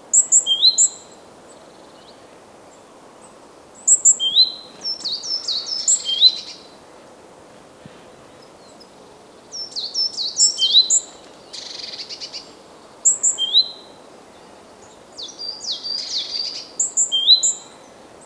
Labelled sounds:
Great Tit (Parus major)